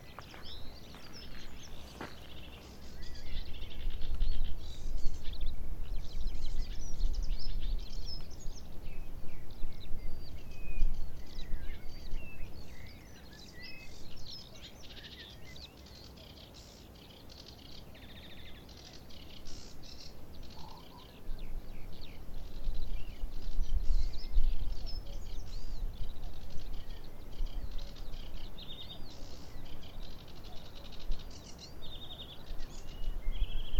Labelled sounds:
Sedge Warbler (Acrocephalus schoenobaenus)